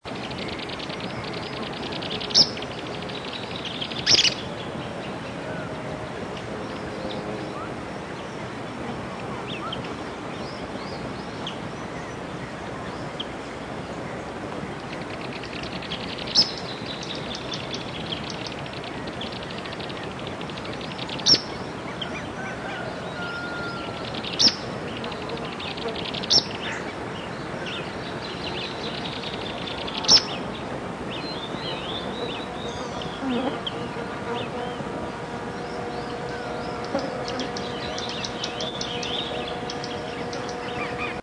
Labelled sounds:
Mouse-colored Tyrannulet (Phaeomyias murina)
- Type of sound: song
- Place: Porteiras, Altinho, Pernambuco, Brazil
- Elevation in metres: 460
- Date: 2005-12-26 07:30
- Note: Edge of forest (caatinga)